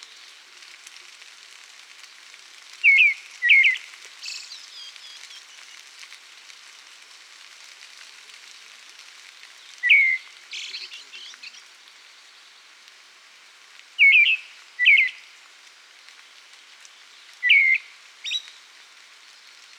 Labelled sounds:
Eyebrowed Thrush (Turdus obscurus)
- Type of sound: song